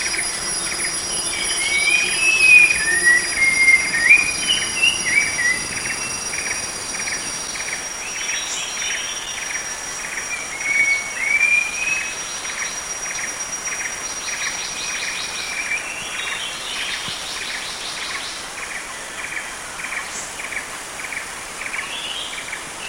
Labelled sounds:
Sooty-capped Babbler (Malacopteron affine)
- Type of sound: song